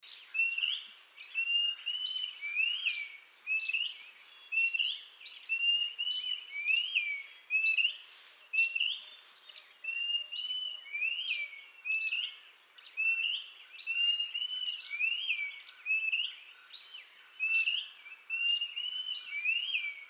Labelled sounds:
Greater Pewee (Contopus pertinax)
- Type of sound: dawn song
- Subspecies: pertinax
- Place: Rucker Canyon, Chiricahua Mountains, United States
- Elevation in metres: 1800
- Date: 2016-05-29 04:52
- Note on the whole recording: singing from canopy of pine-oak forest; only a few lengthy trills, e.g., after 5:20 and 6:45, although a number of single trill notes thrown in; individual No 1 recorded today, 2nd recording